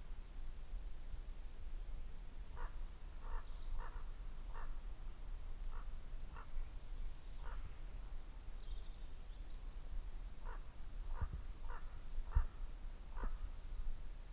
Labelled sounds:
Northern Raven (Corvus corax)
- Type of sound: call